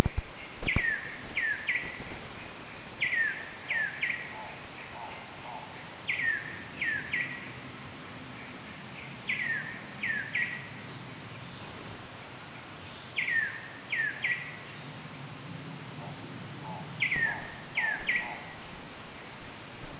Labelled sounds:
African Emerald Cuckoo (Chrysococcyx cupreus)
- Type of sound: song
- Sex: male
- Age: adult
- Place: Highridge (near Nairobi), Westlands, Nairobi County, Kenya
- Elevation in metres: 1700
- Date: 2023-06-08 07:00